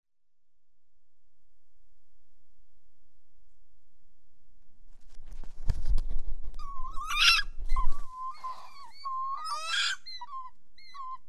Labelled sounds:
Tawny Owl (Strix aluco)
- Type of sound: call
- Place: Akcja Siemianowka Bird Ringing Station (near Siemianowka), Podlaskie Voivodeship, Poland
- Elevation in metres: 150
- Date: 2020-09-25 01:00
- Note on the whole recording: Recorded with Wildlife Acousitcs SM4